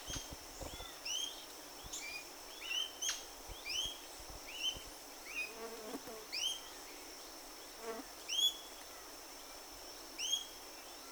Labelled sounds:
Atlantic Royal Flycatcher (Onychorhynchus swainsoni)